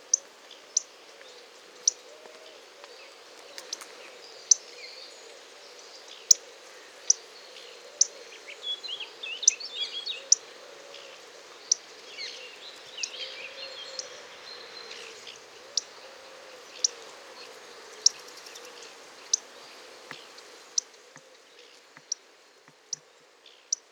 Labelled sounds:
Common Grasshopper Warbler (Locustella naevia)